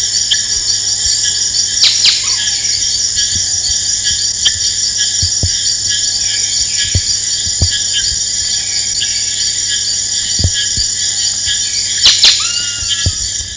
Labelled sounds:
Elegant Woodcreeper (Xiphorhynchus elegans)
- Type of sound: call
- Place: Pantiacolla Lodge, Madre de Dios, Peru
- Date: 2001-10-08
- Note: calls. Habitat: Evergreen lowland forest, Terra firme forest. Ref: PC13A204